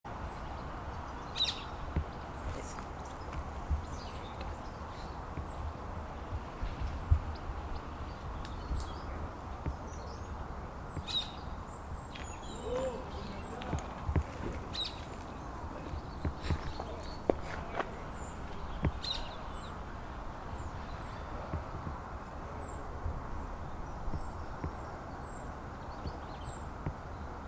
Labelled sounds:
Rose-ringed Parakeet (Psittacula krameri)
- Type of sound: alarm call, call
- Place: parque del alamillo, sevilla, andalucía, Spain
- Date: 2014-10-25